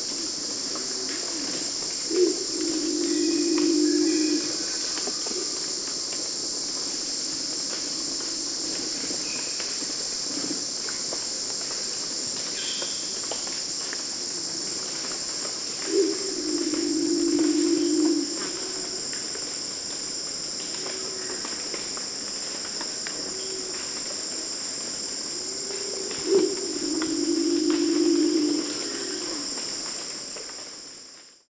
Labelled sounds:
Cinnamon-bellied Imperial Pigeon (Ducula basilica)
- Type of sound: song